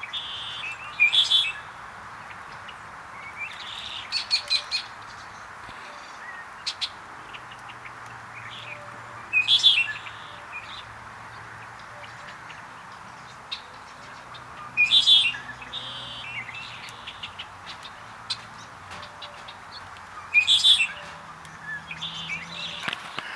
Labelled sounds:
Red-winged Blackbird (Agelaius phoeniceus)
- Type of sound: call